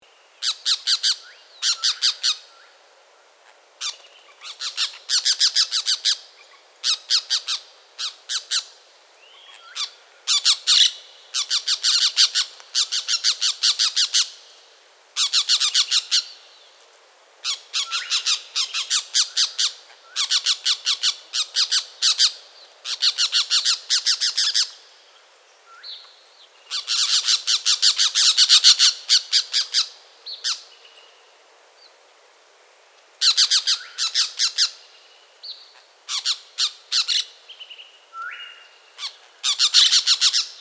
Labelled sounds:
Grey-cheeked Parakeet (Brotogeris pyrrhoptera)
- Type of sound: call
- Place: Jorupe reserve, east of Macará, Loja, Ecuador
- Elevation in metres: 600
- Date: 2007-12-17 09:00